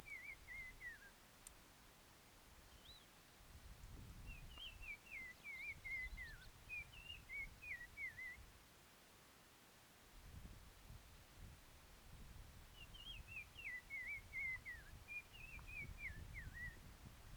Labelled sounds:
Black-crowned Tchagra (Tchagra senegalus)
- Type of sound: song
- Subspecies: cucullatus
- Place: Tamri estuary, Morocco
- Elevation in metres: 10
- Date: 2018-11-09 09:00